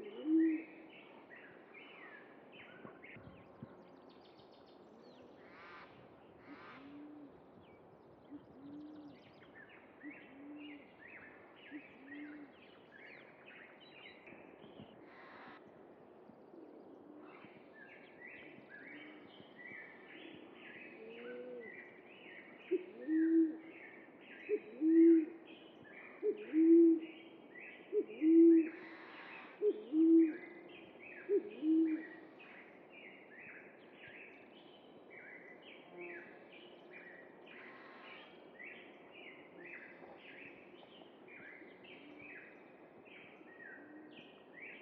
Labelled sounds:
Band-tailed Pigeon (Patagioenas fasciata)
- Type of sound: song